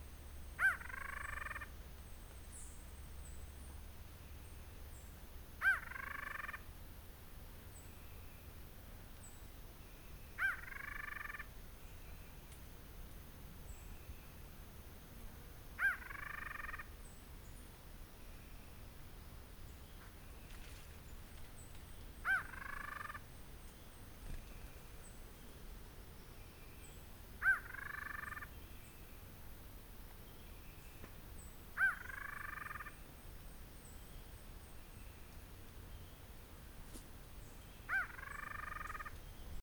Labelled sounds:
Black-crowned Antshrike (Thamnophilus atrinucha)
- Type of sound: song
- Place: Pipeline Road, Soberania National Park, Panama
- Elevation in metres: 70
- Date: 2017-04-09 11:05